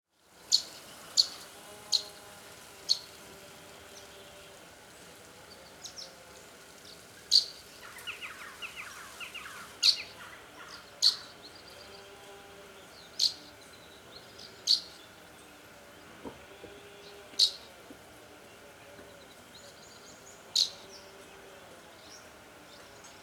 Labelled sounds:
Eurasian Crag Martin (Ptyonoprogne rupestris)
- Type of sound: call
- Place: Cordes-sur-Ciel, Tarn, Occitanie, France
- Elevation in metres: 280
- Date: 2022-10-12 11:40